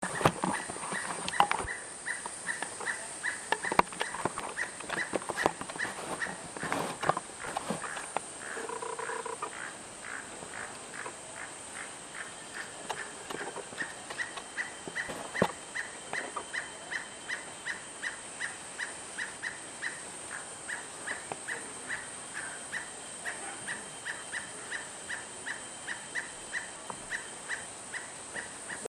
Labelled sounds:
Emerald Toucanet (Aulacorhynchus prasinus)
- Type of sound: alarm call, song
- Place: Parque Nacional Montecristo, Metapan, Santa Ana, El Salvador
- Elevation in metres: 800
- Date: 2013-04-15 09:08